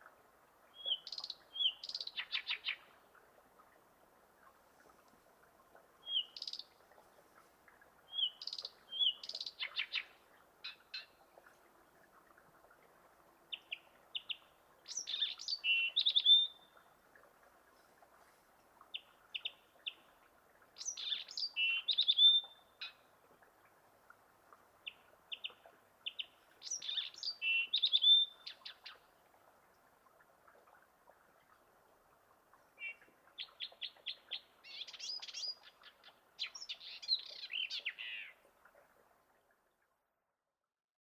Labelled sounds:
Blyth's Reed Warbler (Acrocephalus dumetorum)
- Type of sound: song